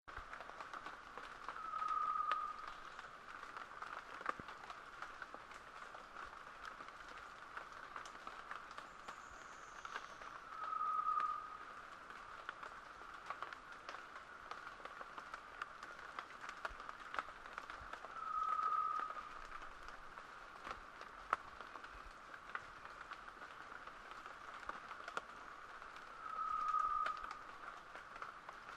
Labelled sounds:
Solitary Tinamou (Tinamus solitarius)
- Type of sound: song
- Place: Agrião, Parque Nacional da Serra do Itajaí, Presidente Nereu, Santa Catarina, Brazil
- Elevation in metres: 450
- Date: 2009-10-12